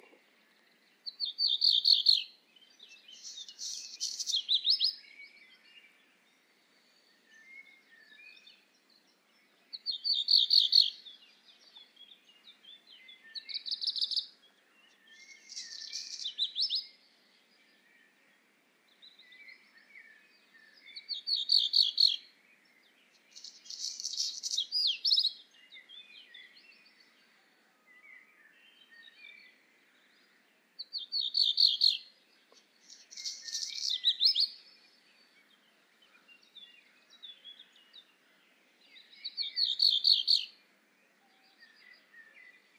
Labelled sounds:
Black Redstart (Phoenicurus ochruros)
- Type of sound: song
- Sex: male
- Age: adult
- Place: Dahme-Spreewald (near Heidesee), Brandenburg, Germany
- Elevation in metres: 40
- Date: 2020-06-15 03:50